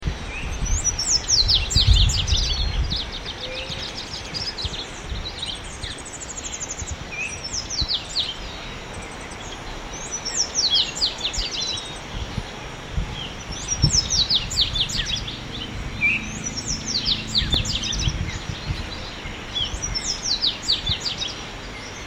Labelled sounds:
Yellow-bellied Seedeater (Sporophila nigricollis)
- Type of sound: song
- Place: El Valle, Cocle Province, Panama
- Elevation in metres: 600
- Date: 2007-06-22 14:00